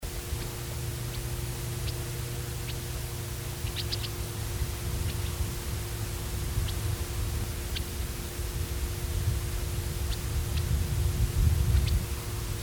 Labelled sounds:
Puna Pipit (Anthus brevirostris)
- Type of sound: flight call
- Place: Jujuy: Laguna Runtuyoc, Argentina
- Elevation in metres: 3500
- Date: 2009-03-22 12:45
- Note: Tape ref. A 92-98